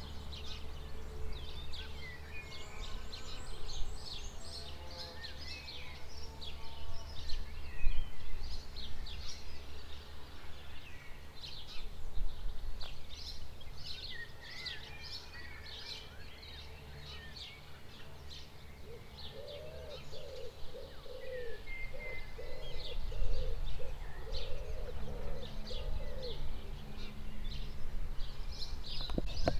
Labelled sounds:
Common Wood Pigeon (Columba palumbus)
- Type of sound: song